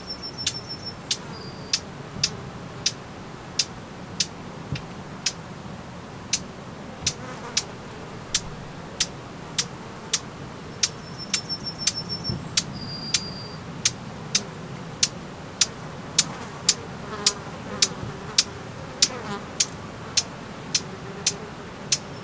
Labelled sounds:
Lesser Whitethroat (Curruca curruca)
- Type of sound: call